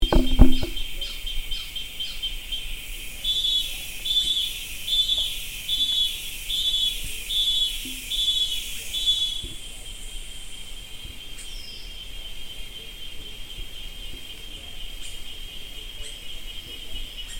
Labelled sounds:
Ochre-bellied Flycatcher (Mionectes oleagineus)
- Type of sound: song
- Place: Sabanalarga, Antioquia, Colombia
- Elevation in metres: 1000
- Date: 2017-06-14 16:00
- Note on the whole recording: One male foraging alone on understory in premontane forest. Recording distance was 12 meters